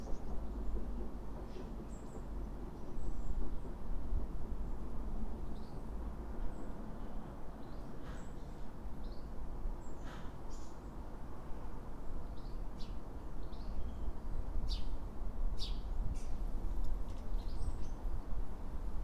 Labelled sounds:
House Sparrow (Passer domesticus)
- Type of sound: call
- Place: Great Britain (near London), Greater London, England, United Kingdom
- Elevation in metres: 70
- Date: 2020-07-25 06:00